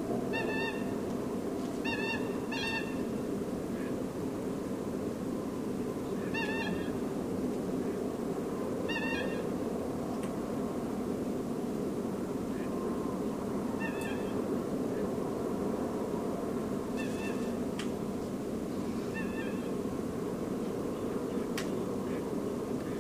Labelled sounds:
Eurasian Coot (Fulica atra)